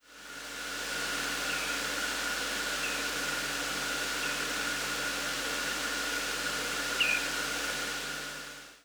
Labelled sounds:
Eurasian Dotterel (Charadrius morinellus)
- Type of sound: nocturnal flight call
- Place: Kindagatan 12, Kisa, Kinda Municipality, Östergötlands län, Sweden
- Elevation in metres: 140
- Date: 2023-08-15 02:00